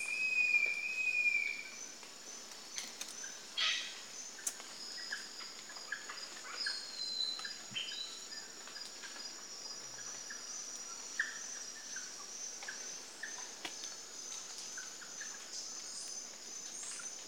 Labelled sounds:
Pale-faced Bare-eye (Phlegopsis borbae)
- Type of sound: song